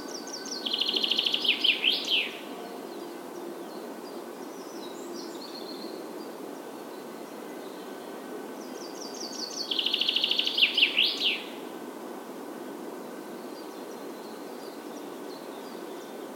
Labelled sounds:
Common Chaffinch (Fringilla coelebs)
- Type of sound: song